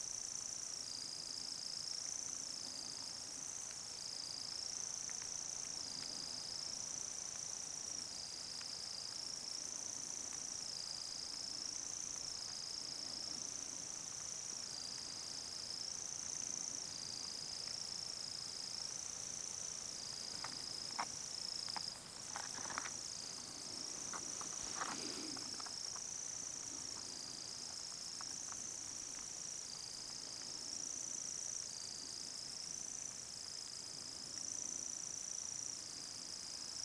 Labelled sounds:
Common Grasshopper Warbler (Locustella naevia)
- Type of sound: song